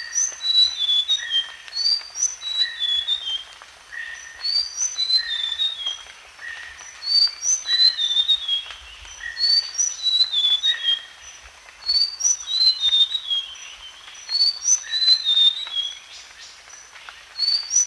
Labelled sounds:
Grey-chested Jungle Flycatcher (Cyornis umbratilis)
- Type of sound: song